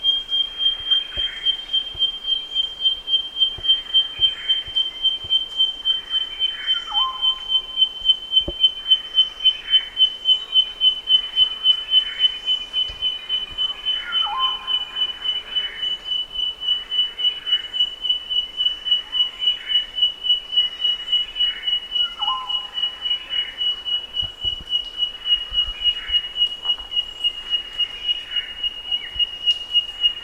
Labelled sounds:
Olive-green Camaroptera (Camaroptera chloronota)
- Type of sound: song